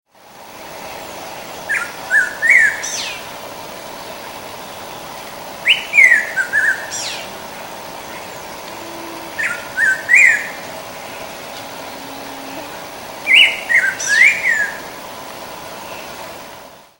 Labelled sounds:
Black-throated Grosbeak (Saltator fuliginosus)
- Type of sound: song
- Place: Hotel Donati, Itatiaia NP, Rio de Janeiro state, Brazil
- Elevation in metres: 950